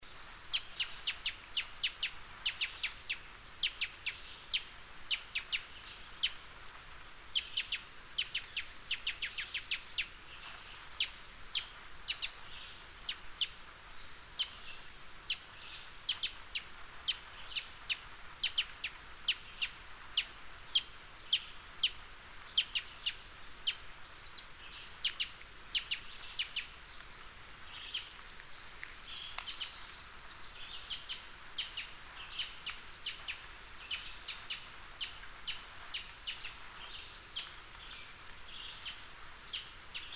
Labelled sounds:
Brazilian Tanager (Ramphocelus bresilia)
- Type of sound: call
- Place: Praia do Felix, Ubatuba, Sao Paulo, Brazil
- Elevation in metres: 2
- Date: 2004-02-16 06:20